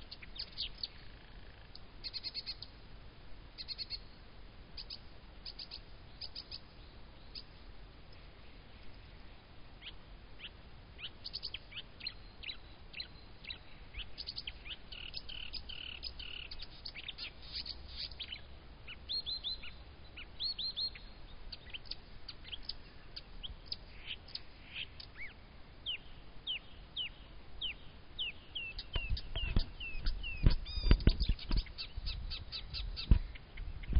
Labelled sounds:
Marsh Warbler (Acrocephalus palustris)
- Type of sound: song